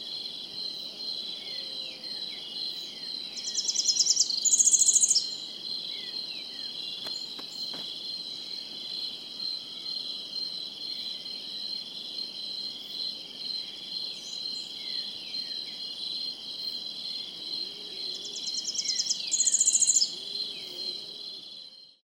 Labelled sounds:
Tropical Parula (Setophaga pitiayumi)
- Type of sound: song